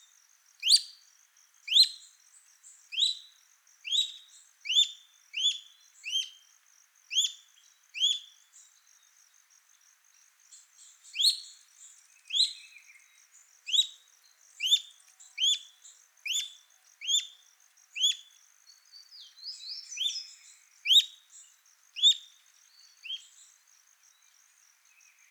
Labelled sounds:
Olivaceous Woodcreeper (Sittasomus griseicapillus)
- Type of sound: call